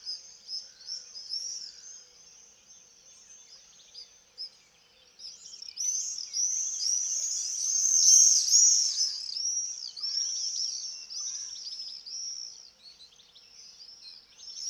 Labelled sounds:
Common Swift (Apus apus)
- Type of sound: flight call